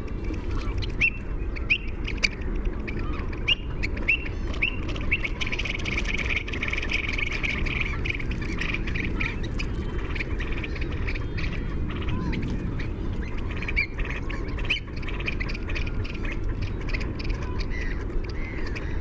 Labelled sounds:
Pied Avocet (Recurvirostra avosetta)
- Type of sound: call